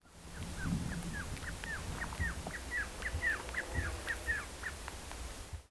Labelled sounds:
Fuegian Snipe (Gallinago stricklandii)
- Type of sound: nocturnal flight call
- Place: Punta Arenas, Magallanes Province, Magallanes and Chilean Antarctica, Chile
- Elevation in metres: 40
- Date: 2021-10-25 21:30